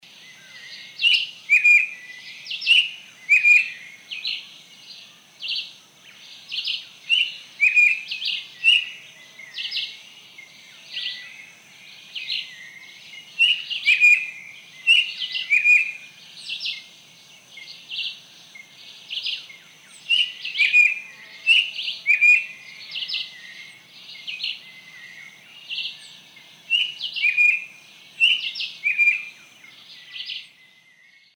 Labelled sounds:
Red-crowned Ant Tanager (Habia rubica)
- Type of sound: song
- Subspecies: rubica
- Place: Cananeia, SP, Brazil
- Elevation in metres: 10
- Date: 2001-12-02 05:00
- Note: Ilha Comprida. Coastal forest on white sand